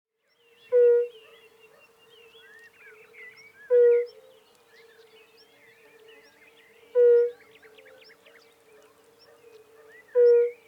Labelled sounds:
Fire-Bellied Toad (Bombina bombina)
- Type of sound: advertisement call
- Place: Kvasovo, Berehivs'kyi district, Zakarpattia Oblast, Ukraine
- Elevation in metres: 110
- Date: 2023-04-29 17:25